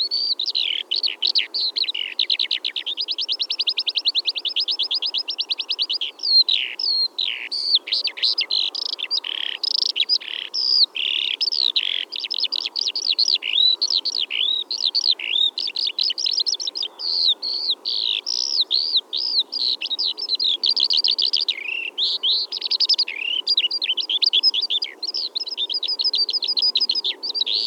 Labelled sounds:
Eurasian Skylark (Alauda arvensis)
- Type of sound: song